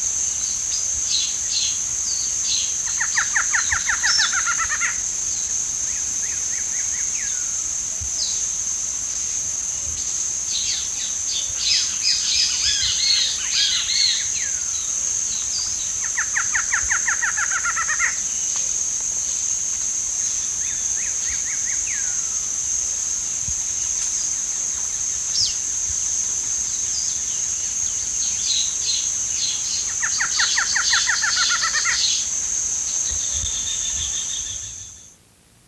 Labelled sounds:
Barred Antshrike (Thamnophilus doliatus)
- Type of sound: song